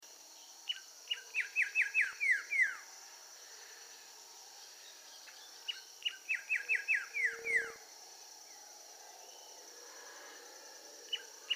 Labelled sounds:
Blue-grey Saltator (Saltator coerulescens)
- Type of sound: duet, song
- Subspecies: azarae
- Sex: female, male
- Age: adult
- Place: Barba Azul Nature Reserve, Beni, Bolivia
- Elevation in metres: 150
- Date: 2021-11-18 06:03
- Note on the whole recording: singing from an exposed perch on top of a 15 m tree in a forest island; interval shortened at 1:19, after which calls from an interaction between this saltator and another individual; shortened at 1:39, for more interactions, and at 1:47 for song with something of a duet-like vocal interaction, e.g., after 2:26, 3:34, 4:10, 5:02